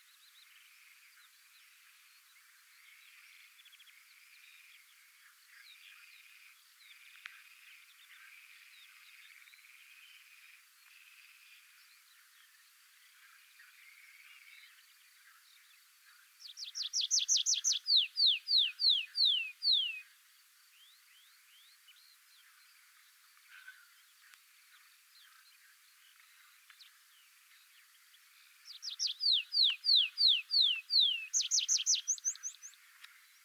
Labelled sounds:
Tree Pipit (Anthus trivialis)
- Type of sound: song